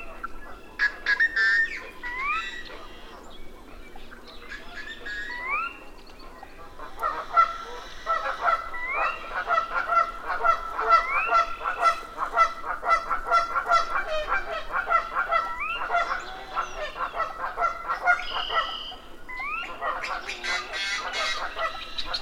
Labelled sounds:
Yellow-headed Blackbird (Xanthocephalus xanthocephalus)